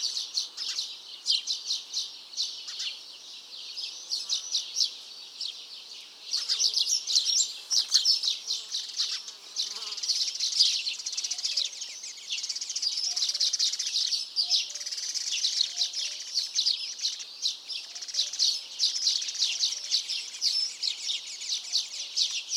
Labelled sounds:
Spanish Sparrow (Passer hispaniolensis)